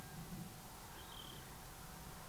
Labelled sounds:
Water Rail (Rallus aquaticus)
- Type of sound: nocturnal flight call
- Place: Arrondissement de la Rochelle (near Saint-Xandre), Charente-Maritime, Nouvelle-Aquitaine, France
- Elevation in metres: 10
- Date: 2023-03-29 01:00